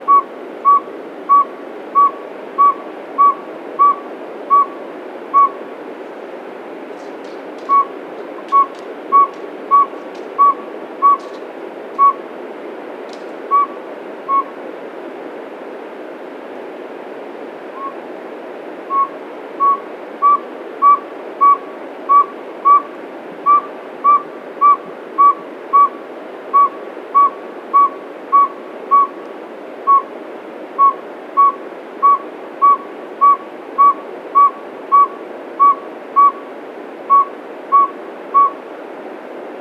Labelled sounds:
Northern Saw-whet Owl (Aegolius acadicus)
- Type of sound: song
- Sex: male
- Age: adult
- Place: Islip Saddle, San Gabriel Mountains, Los Angeles County, California, United States
- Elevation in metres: 2000
- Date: 2020-04-16 20:38
- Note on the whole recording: Male advertising toots recorded at a range of roughly 10 meters in moderately windy conditions. Equipment: Sony PCM-M10, Sennheiser ME62, and a Telinga 22 inch parabola hand-held. Edits: trimmed. No normalization: I had to dial down the gain to avoid saturation